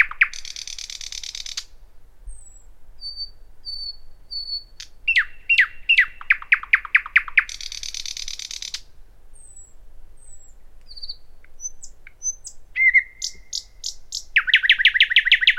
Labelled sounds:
Thrush Nightingale (Luscinia luscinia)
- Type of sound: song